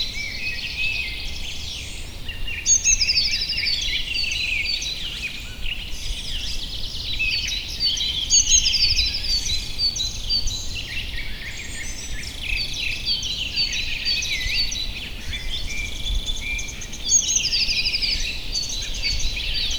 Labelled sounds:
Eurasian Blue Tit (Cyanistes caeruleus)